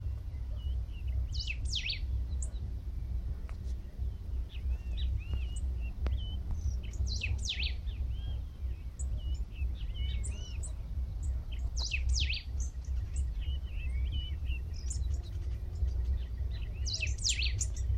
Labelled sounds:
Golden-billed Saltator (Saltator aurantiirostris)
- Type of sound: song
- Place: Villa Carlos Paz, Córdoba, Argentina
- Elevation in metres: 750
- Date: 2017-12-13 9:58
- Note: El audio no fue modificado. Se lo observo en la copa de un Molle de beber. Su dorso era de color grisaceo, pico gruezo de color naranja, cejas blancas, cara negra, garganta blanquecina, zona ventral gris canela